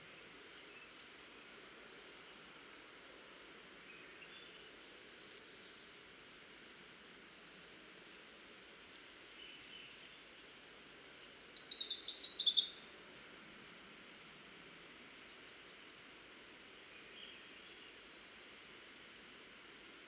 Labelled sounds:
Myrtle Warbler (Setophaga coronata)
- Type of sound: song